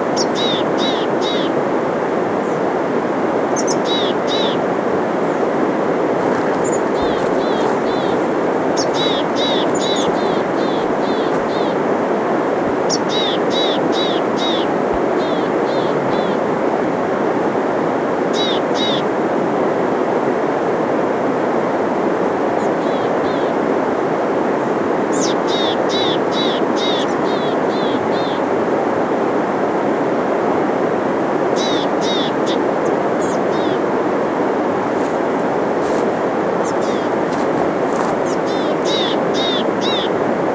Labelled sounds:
Grey-headed Chickadee (Poecile cinctus)
- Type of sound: call